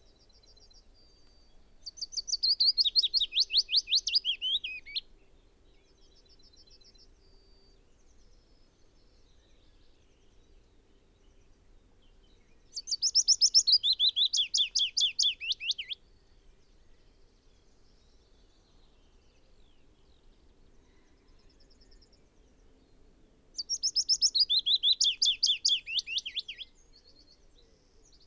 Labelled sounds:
Willow Warbler (Phylloscopus trochilus)
- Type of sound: song